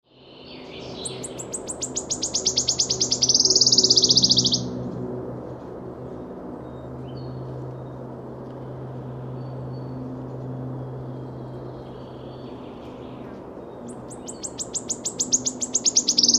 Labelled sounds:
Wood Warbler (Phylloscopus sibilatrix)
- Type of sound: song
- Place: Viernheimer Heide, Germany
- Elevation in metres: 98
- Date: 2010-04-29 14:44